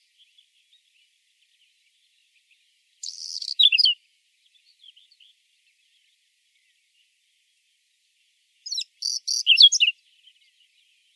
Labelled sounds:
Whinchat (Saxicola rubetra)
- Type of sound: song